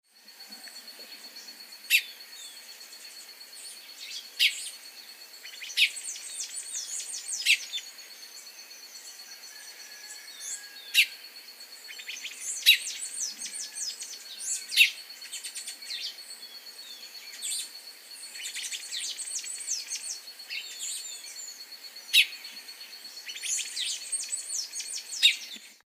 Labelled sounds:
Lemon-rumped Tanager (Ramphocelus icteronotus)
- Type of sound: call
- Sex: female
- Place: Mindo, Pichincha, Ecuador
- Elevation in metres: 1200
- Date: 2013-12-05 07:12